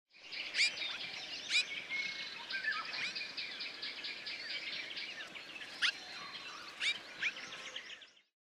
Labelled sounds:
Sri Lanka Swallow (Cecropis hyperythra)
- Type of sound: call
- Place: Yala National Park, Sri Lanka
- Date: 2016-03-26 8:00